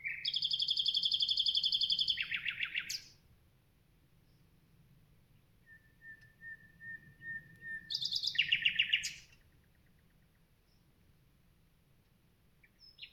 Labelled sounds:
Common Nightingale (Luscinia megarhynchos)
- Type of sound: song